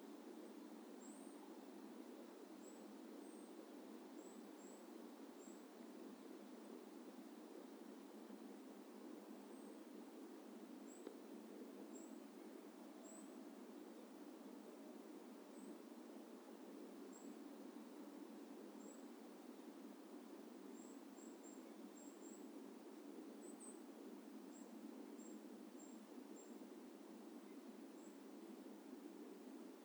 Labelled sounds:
Goldcrest (Regulus regulus)
- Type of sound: call